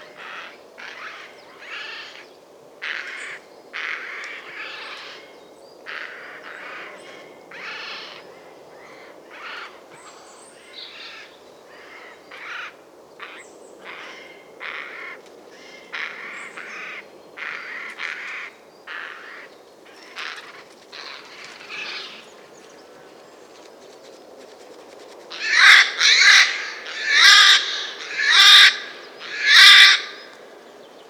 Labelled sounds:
Eurasian Jay (Garrulus glandarius)